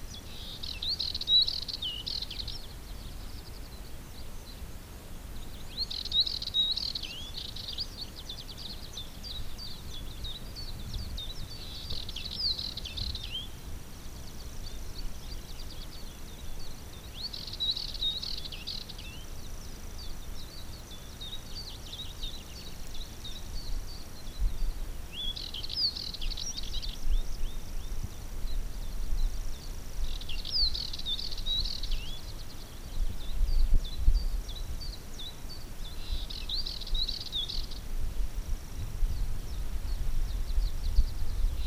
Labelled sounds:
Dartford Warbler (Curruca undata)
- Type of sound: song